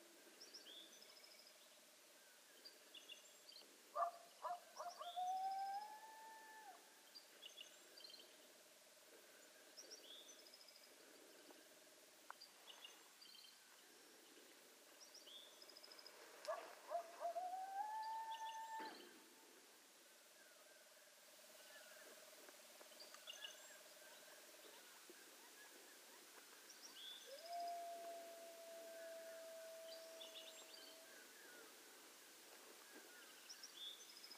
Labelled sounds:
Lesser Nighthawk (Chordeiles acutipennis)
- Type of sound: song